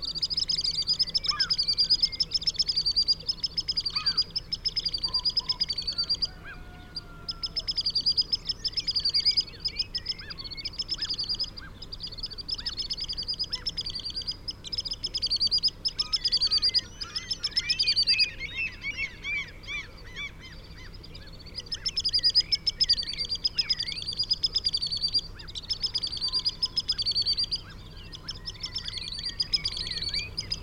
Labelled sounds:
Common Sandpiper (Actitis hypoleucos)